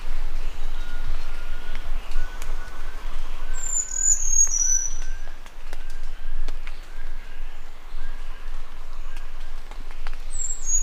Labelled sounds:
Small Niltava (Niltava macgrigoriae)
- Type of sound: call